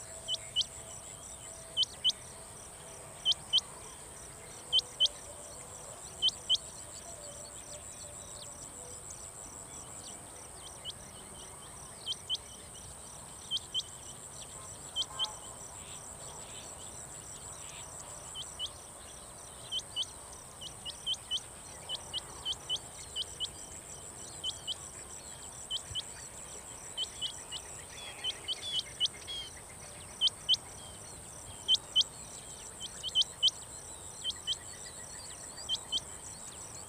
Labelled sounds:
Rain Quail (Coturnix coromandelica)
- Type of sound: song
- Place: Hoà Thắng (near Phan Thiet), Bắc Bình District, Bình Thuận, Vietnam
- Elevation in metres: 20
- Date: 2023-02-07 07:30